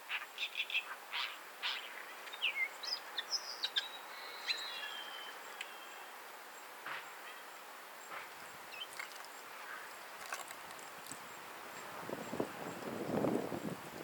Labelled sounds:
Mocking Cliff Chat (Thamnolaea cinnamomeiventris)